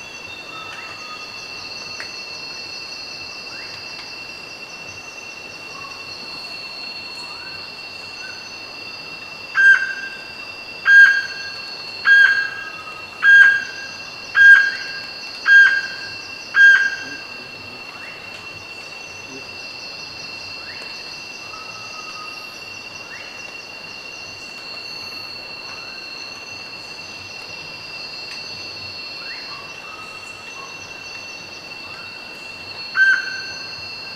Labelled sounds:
Shovel-billed Kookaburra (Clytoceyx rex)
- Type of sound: song